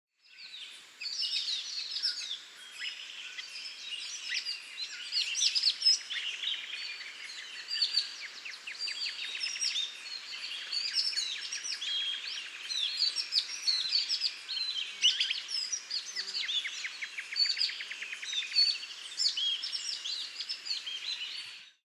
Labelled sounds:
Red-billed Pied Tanager (Lamprospiza melanoleuca)
- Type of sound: song
- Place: Mozeskreek area, W Suriname, Suriname
- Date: 2014-03-14 10:30